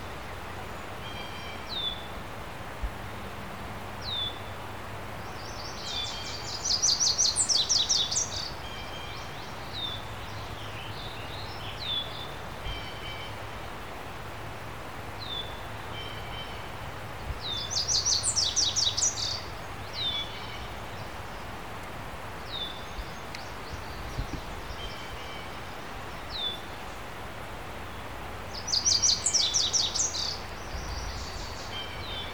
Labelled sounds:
Lazuli Bunting (Passerina amoena)
- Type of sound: song